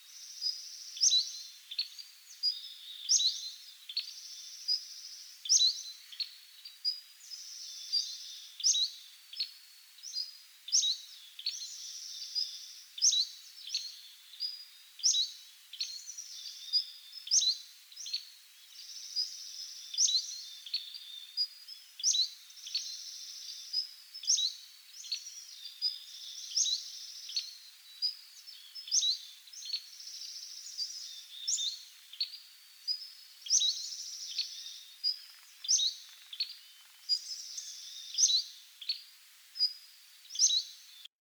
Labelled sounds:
Pacific-slope Flycatcher (Empidonax difficilis)
- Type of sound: dawn song